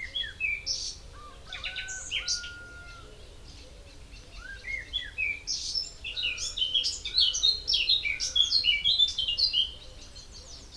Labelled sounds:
Eurasian Blackcap (Sylvia atricapilla)
- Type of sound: song